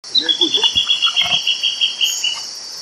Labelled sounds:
Lesser Woodcreeper (Xiphorhynchus fuscus)
- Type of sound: song
- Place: Cocalzinho de Goiás, Goiás, Parque Estadual dos Pirineus, Brazil
- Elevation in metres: 1200
- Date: 2018-01-23 17:14